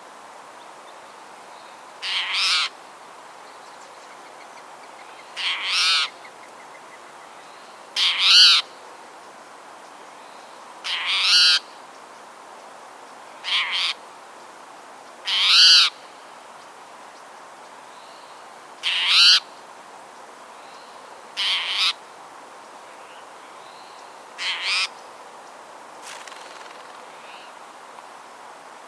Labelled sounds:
Spotted Towhee (Pipilo maculatus)
- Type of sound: call